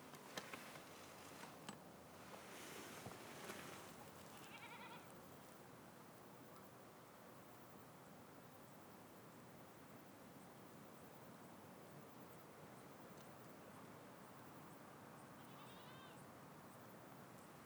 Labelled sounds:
Platycleis intermedia
- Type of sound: calling song